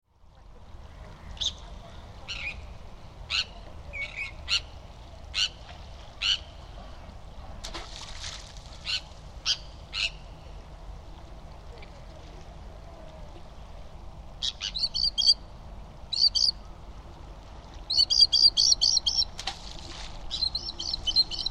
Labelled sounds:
Sandwich Tern (Thalasseus sandvicensis)
- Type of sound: call, flight call
- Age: adult, juvenile
- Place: Portiño de San Miguel de Deiro, Vilanova de Arousa, Pontevedra, Galicia, Spain
- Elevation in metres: 0
- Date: 2022-08-15 12:30
- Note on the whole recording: Several plunges into the water